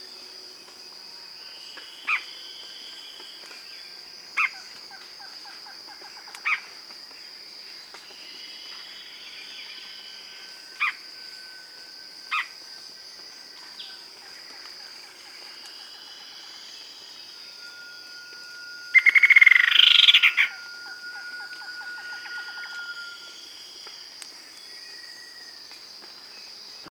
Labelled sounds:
Rusty-winged Antwren (Herpsilochmus frater)